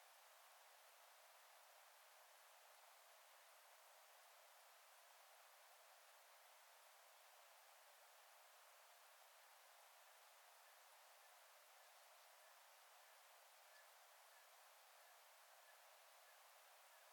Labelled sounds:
Common Scoter (Melanitta nigra)
- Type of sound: nocturnal flight call
- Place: Great Britain (near Nafferton), East Riding of Yorkshire, England, United Kingdom
- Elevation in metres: 10
- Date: 2021-04-14 00:06
- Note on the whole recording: A pretty good nocmig pass of Common Scoter with 120 calls